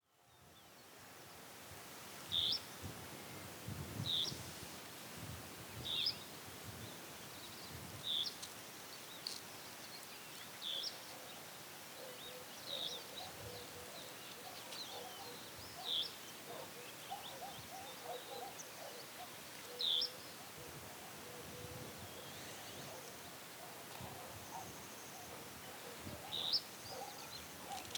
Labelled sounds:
Iberian Grey Shrike (Lanius meridionalis)
- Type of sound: call
- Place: Barragem da Malhada do Peres, Tavira, Faro, Portugal
- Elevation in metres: 70
- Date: 2020-09-21 18:30